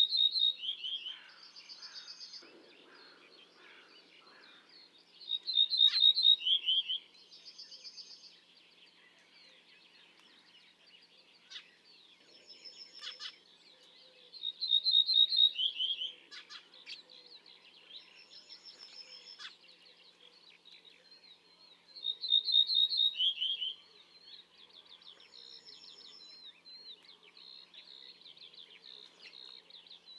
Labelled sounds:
Ortolan Bunting (Emberiza hortulana)
- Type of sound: song